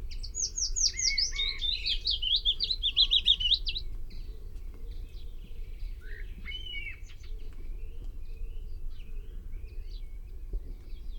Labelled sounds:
Willow Warbler (Phylloscopus trochilus)
- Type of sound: song